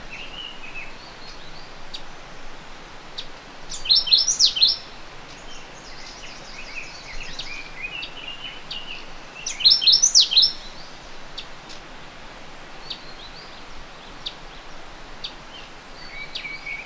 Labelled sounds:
Martens's Warbler (Phylloscopus omeiensis)